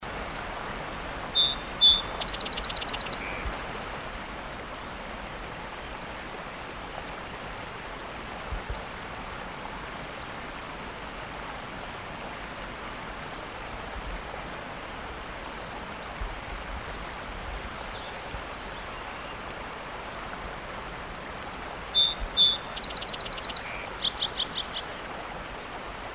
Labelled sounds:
Song Sparrow (Melospiza melodia)
- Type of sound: song
- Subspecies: fisherella
- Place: Trail Canyon, White Mountains, Esmeralda, Nevada, United States
- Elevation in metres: 2400
- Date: 1995-06-04
- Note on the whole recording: good songs, loud stream